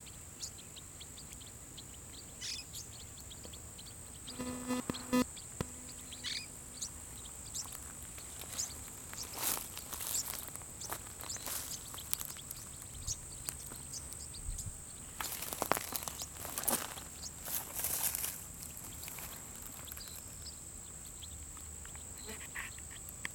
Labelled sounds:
Correndera Pipit (Anthus correndera)
- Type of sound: call
- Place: La Capital, Santa Fe, Argentina
- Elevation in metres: 10
- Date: 2020-08-02 16:30